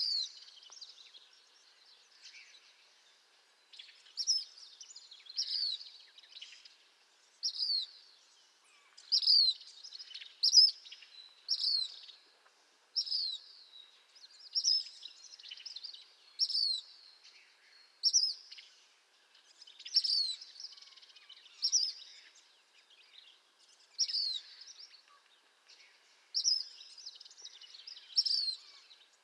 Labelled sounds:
Black Phoebe (Sayornis nigricans)
- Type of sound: song